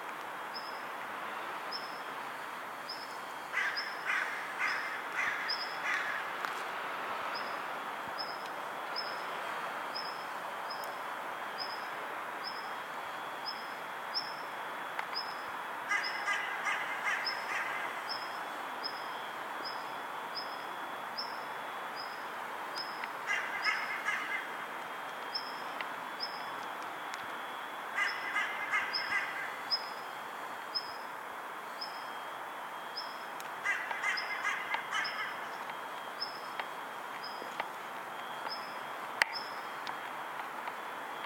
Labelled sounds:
Black Redstart (Phoenicurus ochruros)
- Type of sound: call